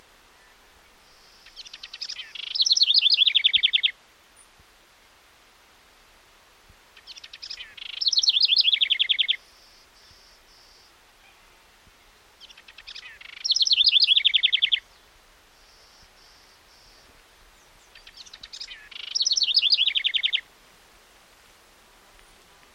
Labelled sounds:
House Wren (Troglodytes aedon)
- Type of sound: song
- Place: 3 km south of Fishing Lake, SK, Canada
- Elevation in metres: 550
- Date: 2015-06-29 15:36
- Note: Recorded using a Sennheiser ME66 /K6 mic and a Olympus LS-14 recorder. Modifications: HPF900 @ 6dB roll-off Same individual as XC278235, XC278237, XC278239